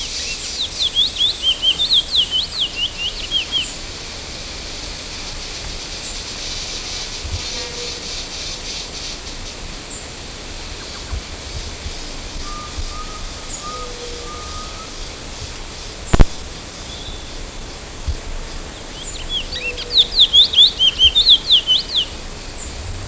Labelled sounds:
Chestnut-bellied Seed Finch (Sporophila angolensis)
- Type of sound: song
- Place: Noel Kempff Mercado National Park, Flor de Oro, Bolivia
- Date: 2002-12-06 10:05